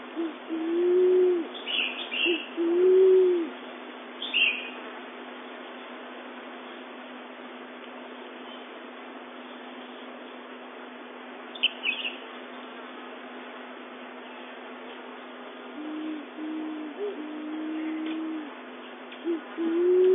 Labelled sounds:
Pink Pigeon (Nesoenas mayeri)
- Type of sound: song